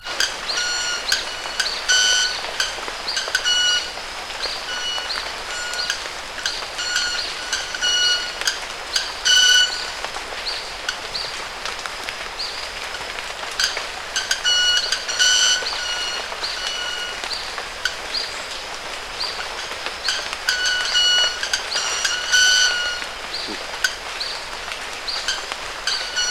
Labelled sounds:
Club-winged Manakin (Machaeropterus deliciosus)
- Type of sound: song
- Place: Milpe reserve, Pichincha, Ecuador
- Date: 2006-02-25 16:00
- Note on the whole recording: ID certainty 100%. (Archiv. tape 195 side A track 36 seq. A)